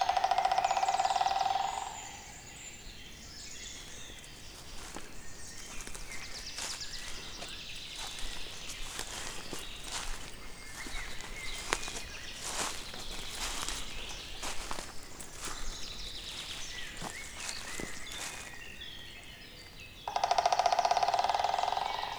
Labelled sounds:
White-backed Woodpecker (Dendrocopos leucotos)
- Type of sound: drumming